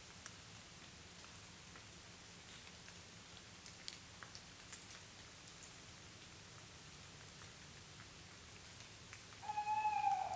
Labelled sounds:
Tawny Owl (Strix aluco)